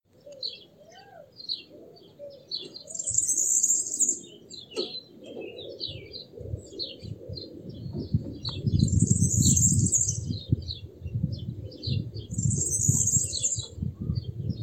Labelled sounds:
European Serin (Serinus serinus)
- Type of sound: song
- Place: Cuenca Alta del Manzanares (near Soto del Real), Madrid, Comunidad de Madrid, Spain
- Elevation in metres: 950
- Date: 2020-03-15 12:57